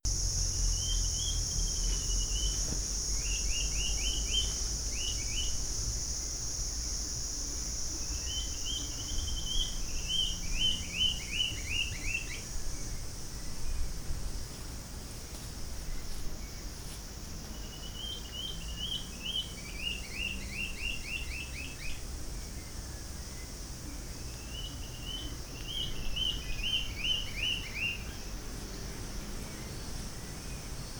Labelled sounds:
Brown-billed Scythebill (Campylorhamphus pusillus)
- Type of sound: song
- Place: Fortuna Forest Reserve, Chiriquí, Panama
- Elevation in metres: 1000
- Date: 2017-04-29 10:47